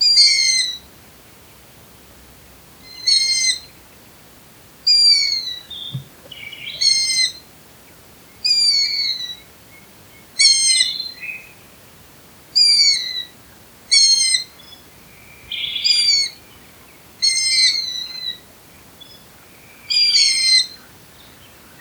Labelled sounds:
Long-eared Owl (Asio otus)
- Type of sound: begging call